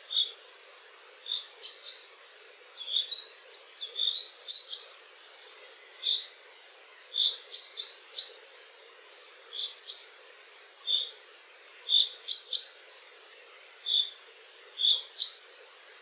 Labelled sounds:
Common Chaffinch (Fringilla coelebs)